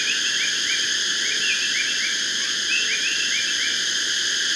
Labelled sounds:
Japanese Paradise Flycatcher (Terpsiphone atrocaudata)
- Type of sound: song
- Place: Orchid Island, Taiwan
- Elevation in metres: 60
- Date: 2020-04-19 16:30